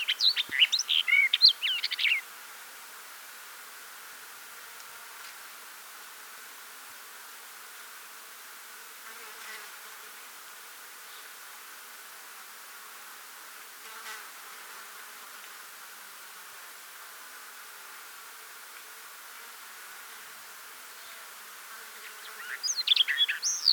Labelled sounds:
Barred Warbler (Curruca nisoria)
- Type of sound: song